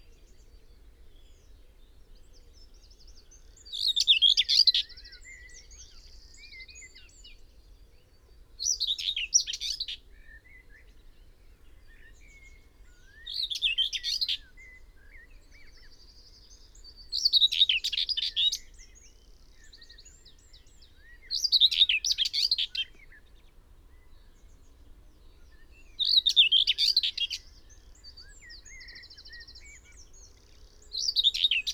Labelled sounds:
Common Whitethroat (Curruca communis)
- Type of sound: song